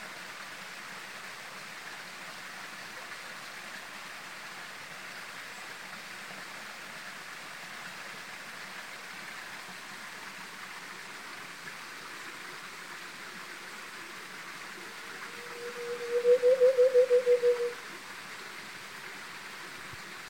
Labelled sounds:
Variegated Antpitta (Grallaria varia)
- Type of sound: song